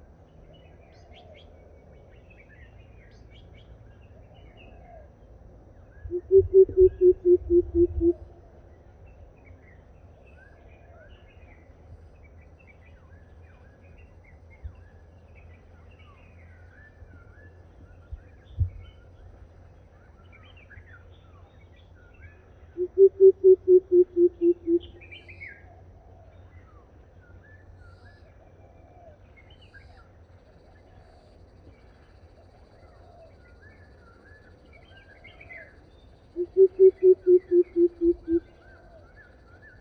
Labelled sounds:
Greater Coucal (Centropus sinensis)
- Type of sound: song